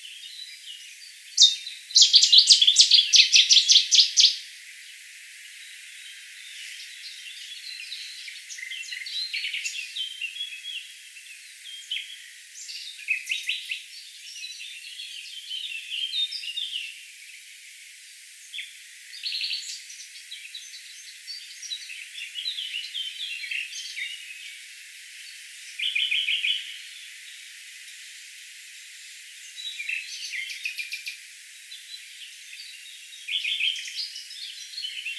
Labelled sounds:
Common Nightingale (Luscinia megarhynchos)
- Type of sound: song